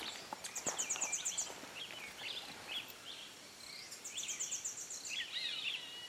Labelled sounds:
Guira Tanager (Hemithraupis guira)
- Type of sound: song
- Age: adult
- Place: Porto Franco, Maranhão Ecopousada Brasil, Brazil
- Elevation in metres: 280
- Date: 2022-12-01 8:14
- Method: in the hand